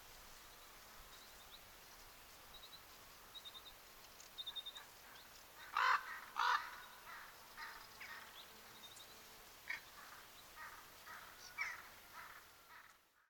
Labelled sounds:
Northern Raven (Corvus corax)
- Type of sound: flight call